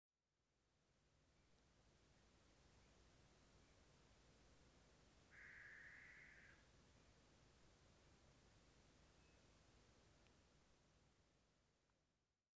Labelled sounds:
Western Barn Owl (Tyto alba)
- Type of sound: call
- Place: Rùm, Highland Council, Scotland, United Kingdom
- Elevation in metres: 10
- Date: 2022-04-20 21:53